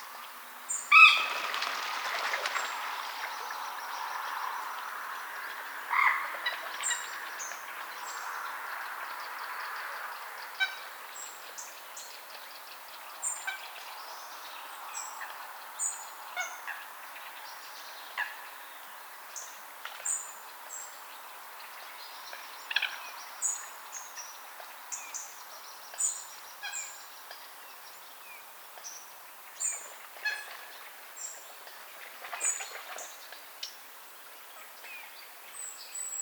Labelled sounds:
Eurasian Coot (Fulica atra)
- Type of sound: call